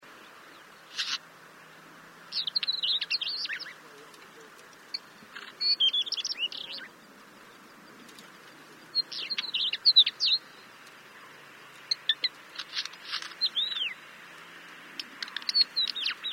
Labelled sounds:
Northern Wheatear (Oenanthe oenanthe)
- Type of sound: song
- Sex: male
- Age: adult
- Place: Bagà, el Berguedà, Catalunya, Spain
- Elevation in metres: 800
- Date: 2022-05-22 12:00